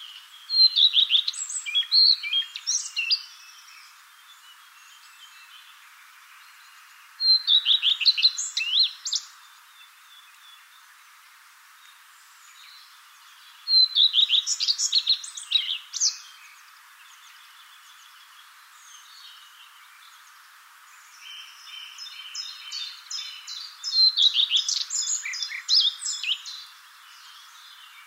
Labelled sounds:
Common Redstart (Phoenicurus phoenicurus)
- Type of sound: song